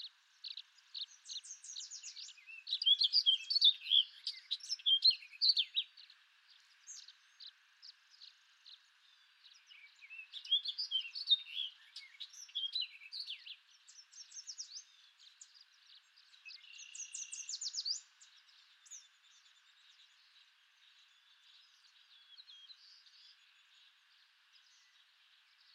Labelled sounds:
Baltimore Oriole (Icterus galbula)
- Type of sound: dawn song